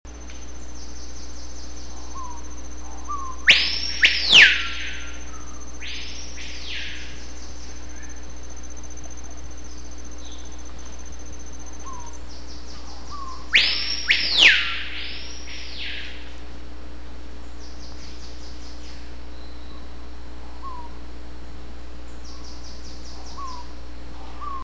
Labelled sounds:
Screaming Piha (Lipaugus vociferans)
- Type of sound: song
- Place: Trilha Boa Paz, Itacaré, Bahia, Brazil
- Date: 2007-09-22 8:30